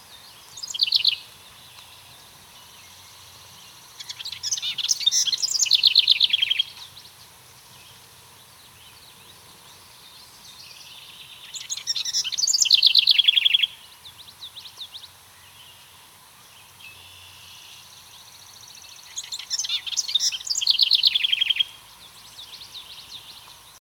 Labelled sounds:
House Wren (Troglodytes aedon)
- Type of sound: song